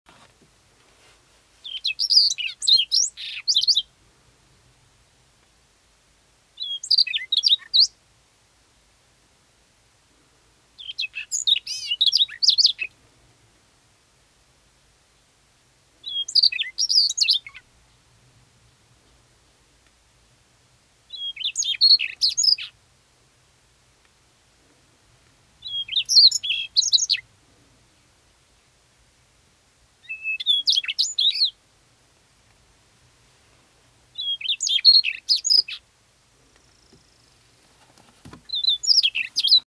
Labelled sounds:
Siberian Rubythroat (Calliope calliope)
- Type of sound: song
- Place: Nemuro-shi, Hokkaidō, Japan
- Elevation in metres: 20
- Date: 2013-06-11 07:30